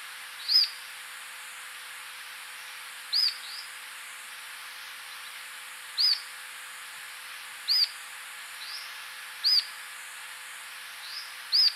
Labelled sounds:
Rough-legged Tyrannulet (Phyllomyias burmeisteri)